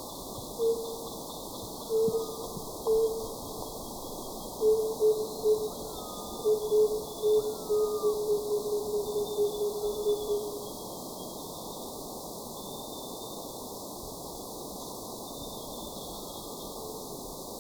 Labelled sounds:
Tambourine Dove (Turtur tympanistria)
- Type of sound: call